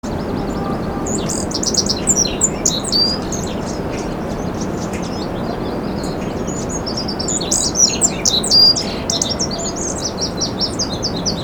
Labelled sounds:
Black-faced Bunting (Emberiza spodocephala)
- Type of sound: song
- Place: Sibirtsevo, Chernigovskiy rayon, Primorskiy kray, Russian Federation
- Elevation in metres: 70
- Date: 2015-04-22 09:00